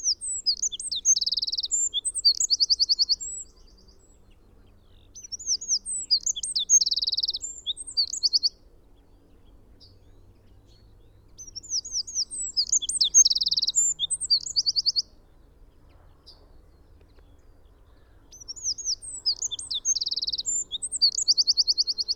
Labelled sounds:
Eurasian Wren (Troglodytes troglodytes)